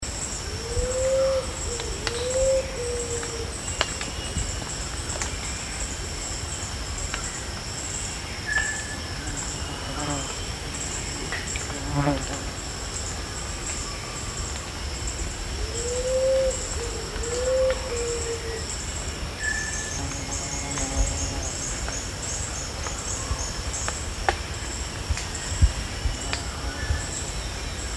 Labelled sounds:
Orange-bellied Fruit Dove (Ptilinopus iozonus)
- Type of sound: song
- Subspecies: finschi
- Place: Varirata National Park, National Capital District, Papua New Guinea
- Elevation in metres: 750
- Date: 2006-12-31 07:20
- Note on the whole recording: Seen well. Ref.: NK (A 24-543, 547-561)